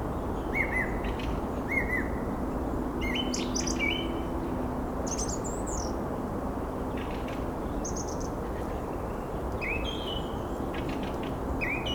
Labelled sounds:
Song Thrush (Turdus philomelos)
- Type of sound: song